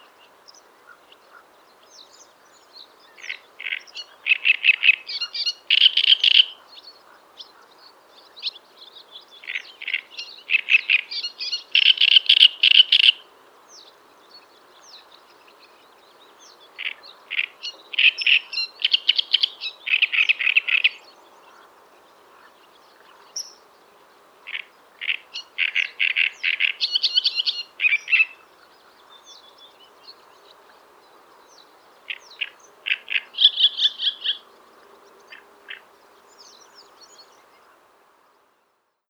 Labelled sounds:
Great Reed Warbler (Acrocephalus arundinaceus)
- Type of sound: song